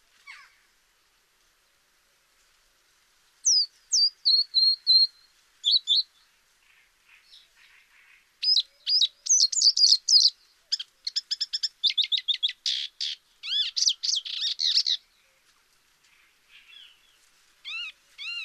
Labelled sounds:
Paddyfield Warbler (Acrocephalus agricola)
- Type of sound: song